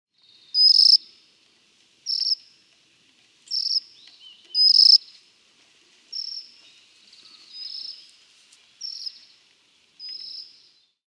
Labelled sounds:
Ryukyu Minivet (Pericrocotus tegimae)
- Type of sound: call
- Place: Mi-ike, Miyazaki Prefecture, Japan
- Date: 2015-05-24 9:30